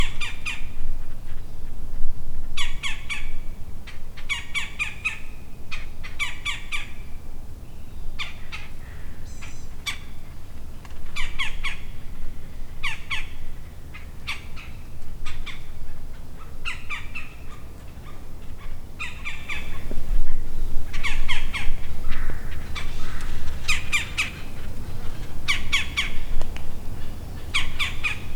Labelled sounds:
Red-bellied Woodpecker (Melanerpes carolinus)
- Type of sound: call
- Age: adult
- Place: Audubon Corkscrew Swamp sanctuary, Naples, Collier County, Florida, United States
- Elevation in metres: 10
- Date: 2021-12-28 09:00
- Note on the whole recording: 3 Red-bellied Woodpeckers present, flying and calling, landing briefly in several different trees, but staying at least 20 feet up. Sound agitated. Joined by Carolina Wrens, first the female at about 40 seconds, and then the male at about 1:06. At the time, I thought one of the woodpeckers might have been an interloper interfering in a mated pair, but listening to the audio, it seems more likely that a predator was nearby and was disturbing not only the woodpeckers but also the wrens. A Red-shouldered Hawk had been heard briefly (on my previous recording done about 1minute earlier) and might have remained in the vicinity, and there were plenty of opportunities for other predators to be hiding in the thick tropical plant tangles